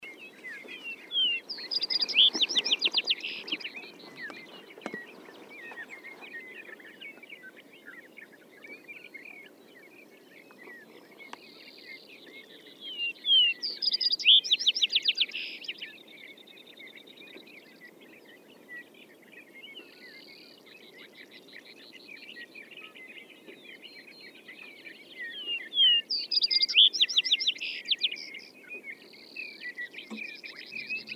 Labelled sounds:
Vesper Sparrow (Pooecetes gramineus)
- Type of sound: song
- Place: Wells, Elko County, Nevada, United States
- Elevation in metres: 1900
- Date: 2019-06-11 05:55
- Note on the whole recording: same individual as in XC481993